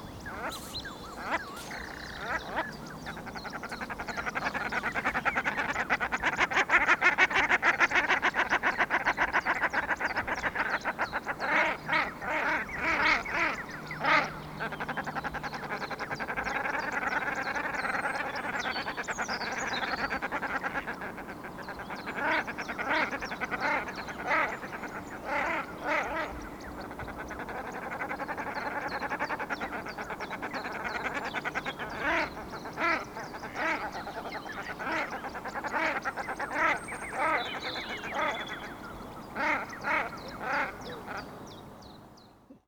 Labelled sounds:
Common Shelduck (Tadorna tadorna)
- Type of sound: call